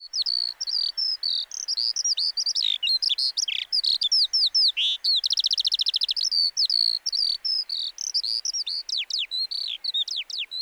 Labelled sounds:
Eurasian Skylark (Alauda arvensis)
- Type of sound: song
- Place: St Davids, Pembrokeshire, Wales, United Kingdom
- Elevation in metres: 0
- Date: 2022-06-15 05:37